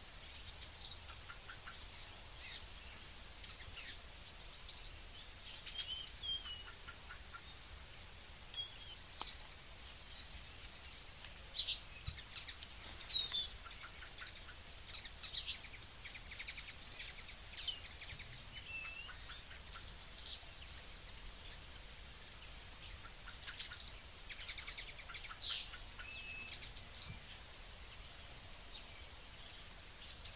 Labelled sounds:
Common Linnet (Linaria cannabina)